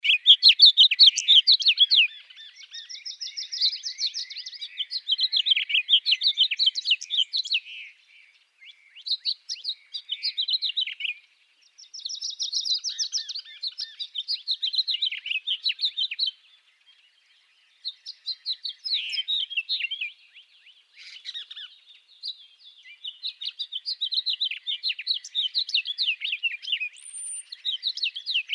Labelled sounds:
House Finch (Haemorhous mexicanus)
- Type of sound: call, song, song at dawn
- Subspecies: frontalis
- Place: Portal, Arizona, United States
- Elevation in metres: 1400
- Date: 2015-06-09 05:19